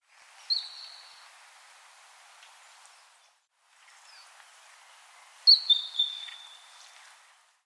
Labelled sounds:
White-throated Treecreeper (Cormobates leucophaea)
- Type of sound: call
- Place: Mount Kuring-gai, New South Wales, Australia
- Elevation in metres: 10
- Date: 2013-07-02 14:00
- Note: Recorded from a boardwalk in a swampy area. Thought of Buff-banded Rail first (due to the location), but the correct ID was suggested by the XC forum. Interval between vocalisations shortened (was about 1.5 minute) Recording modified; high-pass filtering, noise removal